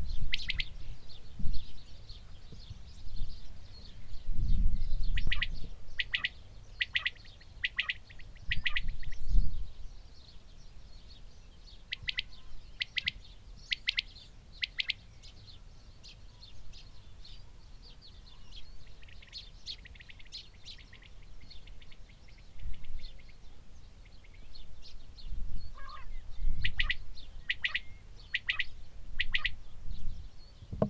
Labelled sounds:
Common Quail (Coturnix coturnix)
- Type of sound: song